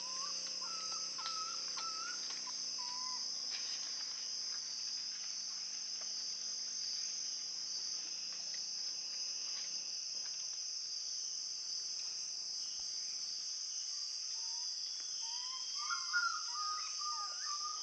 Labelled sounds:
Oriental Bay Owl (Phodilus badius)
- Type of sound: call
- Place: Lower Kinabatangan River, Sabah, Borneo, Malaysia
- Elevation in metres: 10
- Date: 2022-09-13 19:00